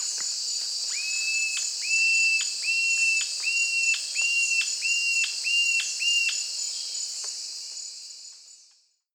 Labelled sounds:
Blue-necked Jacamar (Galbula cyanicollis)
- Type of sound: song
- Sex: male
- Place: Reserva Natural Palmarí, Rio Javarí, AM, Brazil
- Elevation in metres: 80
- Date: 2020-09-19 17:00